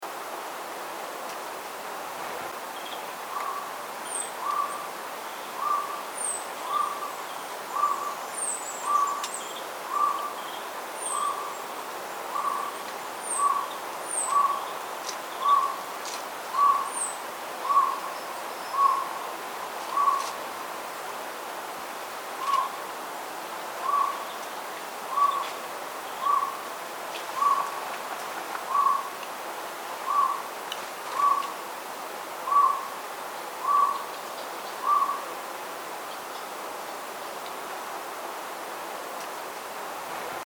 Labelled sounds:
Buff-fronted Quail-Dove (Zentrygon costaricensis)
- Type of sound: song
- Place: Providencia Rd, Los Quetzales NP, San José, Costa Rica
- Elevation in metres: 2900
- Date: 2019-02-14